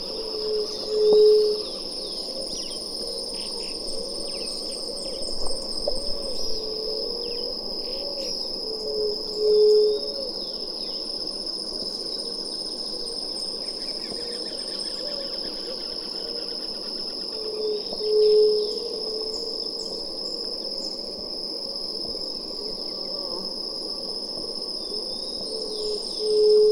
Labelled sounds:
White-tipped Dove (Leptotila verreauxi)
- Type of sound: song